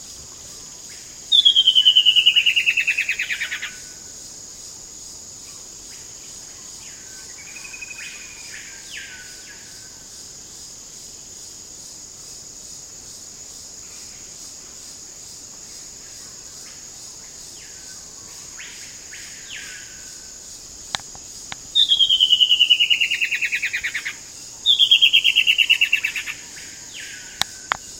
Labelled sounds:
White-bellied Antbird (Myrmeciza longipes)
- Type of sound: song